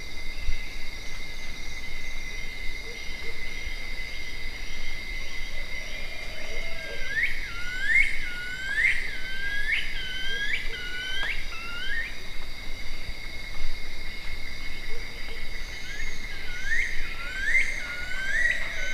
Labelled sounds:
Northern Barred Woodcreeper (Dendrocolaptes sanctithomae)
- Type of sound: song